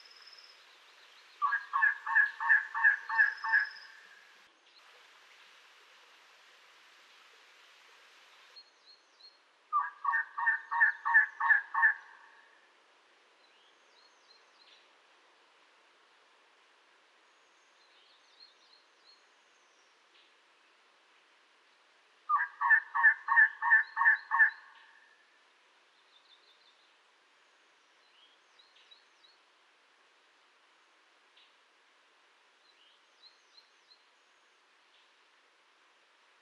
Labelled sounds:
Elegant Trogon (Trogon elegans)